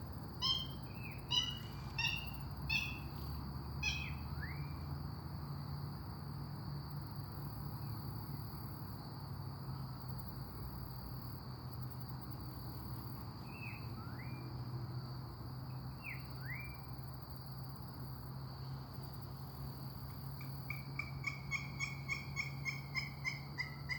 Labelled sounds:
Dusky Moorhen (Gallinula tenebrosa)
- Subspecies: tenebrosa
- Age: adult
- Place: Bicentennial Park, Australia Ave (near Sydney Olympic Park), City of Parramatta Council, New South Wales, Australia
- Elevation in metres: 10
- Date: 2022-03-21 08:21